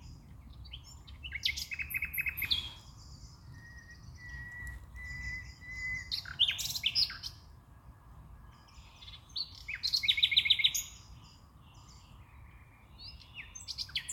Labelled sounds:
Common Nightingale (Luscinia megarhynchos)
- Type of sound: song